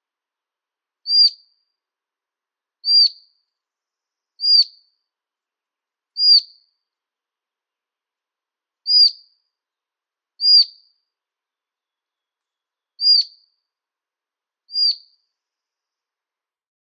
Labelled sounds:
Collared Flycatcher (Ficedula albicollis)
- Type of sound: call